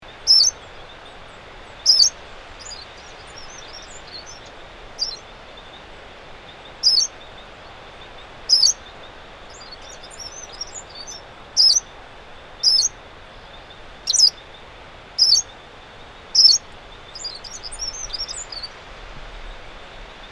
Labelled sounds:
Tepui Wren (Troglodytes rufulus)
- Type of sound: duet, song
- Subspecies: rufulus
- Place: Cerro Roraima base camp, Bolivar, Venezuela
- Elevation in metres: 2200
- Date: 2008-07-02 16:10
- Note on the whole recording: seemingly a duet from both members of the pair, which were on either side of me. Mic pointed at the bird with the simpler song, which I believe is the male